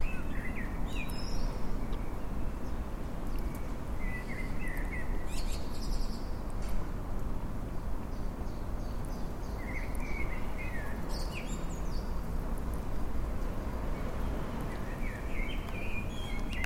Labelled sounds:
Common Blackbird (Turdus merula)
- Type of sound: song
- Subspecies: cabrerae
- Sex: male
- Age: adult
- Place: Coast of Santa Cruz de Tenerife (Tenerife), Canary Islands, Spain
- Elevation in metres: 10
- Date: 2022-01-01 16:00
- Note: There were two males singing at the same time in the area. Background sounds are the typical of a city (Santa Cruz de Tenerife)